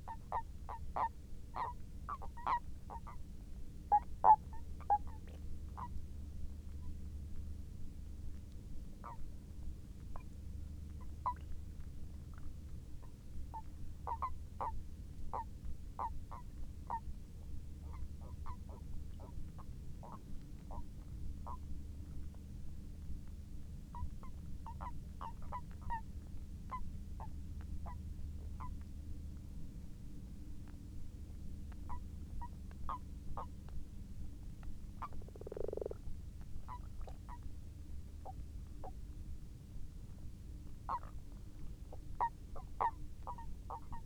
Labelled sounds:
Common Toad (Bufo bufo)
- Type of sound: advertisement call